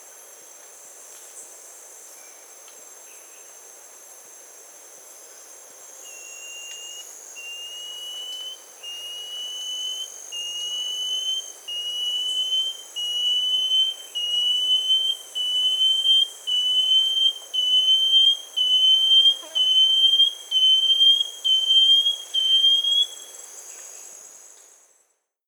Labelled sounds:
Banded Antbird (Dichrozona cincta)
- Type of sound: song